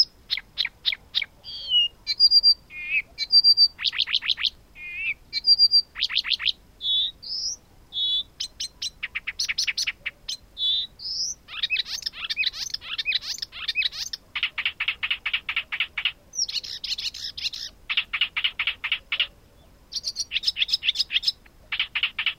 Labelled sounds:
Blyth's Reed Warbler (Acrocephalus dumetorum)
- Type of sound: song